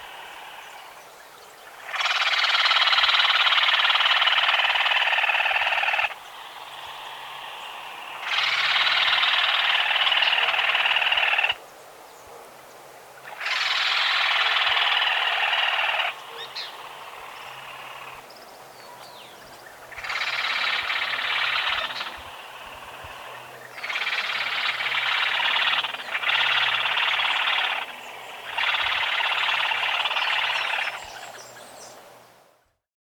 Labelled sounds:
White-throated Crake (Laterallus albigularis)
- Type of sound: song